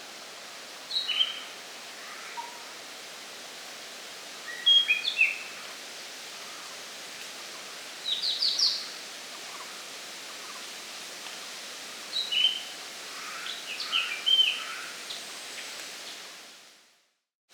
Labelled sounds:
Lesser Racket-tailed Drongo (Dicrurus remifer)
- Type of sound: song
- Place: Fraser's Hill, Pahang, Malaysia
- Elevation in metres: 1200
- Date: 2014-03-11 08:30